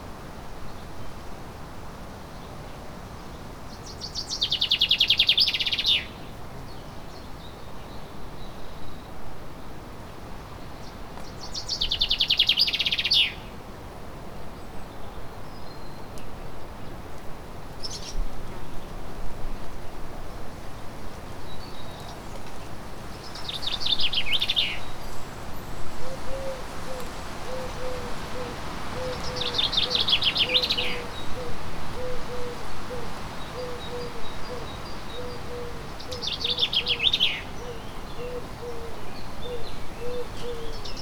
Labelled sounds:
Common Chaffinch (Fringilla coelebs)